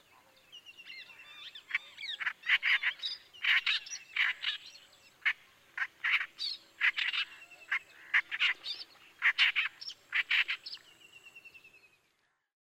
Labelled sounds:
Clamorous Reed Warbler (Acrocephalus stentoreus)
- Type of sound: song